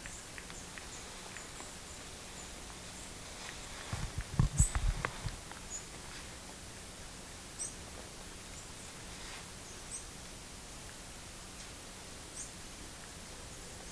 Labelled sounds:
Lacrimose Mountain Tanager (Anisognathus lacrymosus)